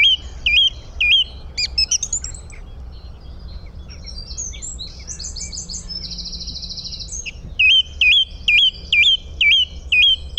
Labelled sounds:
Song Thrush (Turdus philomelos)
- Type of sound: song